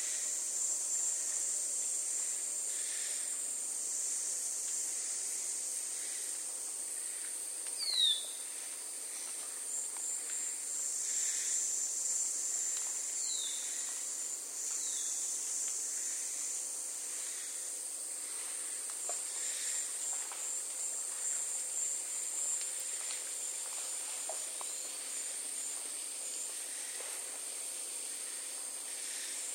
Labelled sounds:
Wire-tailed Manakin (Pipra filicauda)
- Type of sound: call